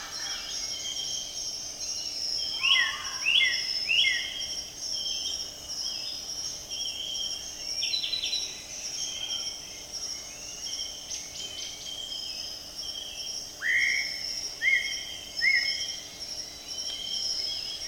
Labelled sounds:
Lawrence's Thrush (Turdus lawrencii)